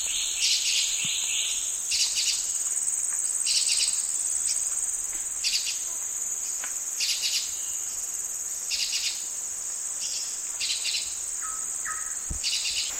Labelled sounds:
Bornean Spiderhunter (Arachnothera everetti)
- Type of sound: call
- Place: Tabin Wildlife Preserve, Lahad Datu, Sabah, Malaysia
- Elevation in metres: 280
- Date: 2013-08-24 07:00